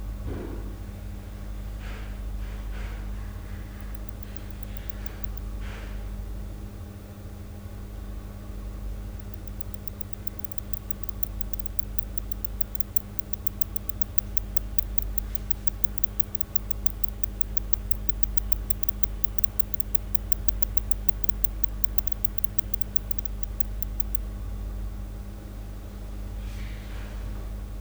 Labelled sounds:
Southern Saw-tailed Bush-cricket (Barbitistes fischeri)
- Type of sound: calling song
- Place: Provence, Le Destet, St. Mouries des AlpillesUmg. Arles, France
- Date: 1990-06-20